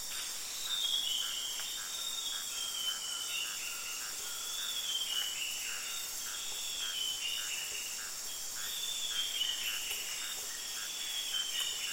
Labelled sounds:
Black-tailed Leaftosser (Sclerurus caudacutus)
- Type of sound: alarm call
- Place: Alto Japurá, margem direita., Brazil
- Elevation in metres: 90
- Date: 2014-09-06 08:00
- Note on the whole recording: High Japurá, right bank. 65 km from Vila Bittencourt at the border. Terra firme forest